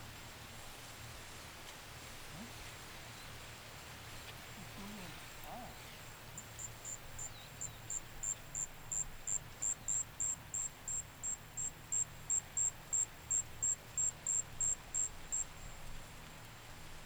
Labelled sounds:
Reed Cricket (Natula averni)
- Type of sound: calling song